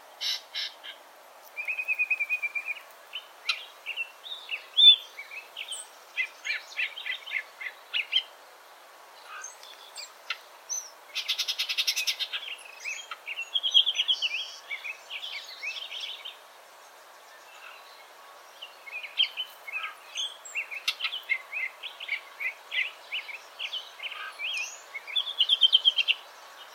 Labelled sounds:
Yellow-breasted Chat (Icteria virens)
- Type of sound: song
- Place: Yolo Bypass Wildlife Area, Yolo County, CA, United States
- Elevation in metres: 0
- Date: 2020-05-08 09:00